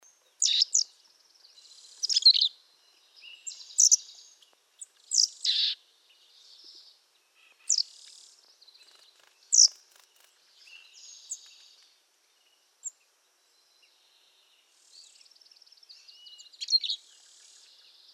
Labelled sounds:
Mexican Chickadee (Poecile sclateri)
- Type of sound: call
- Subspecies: eidos
- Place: Mesa El Campanero, Yécora, Sonora, Mexico
- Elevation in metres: 2100
- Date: 2018-07-28 06:15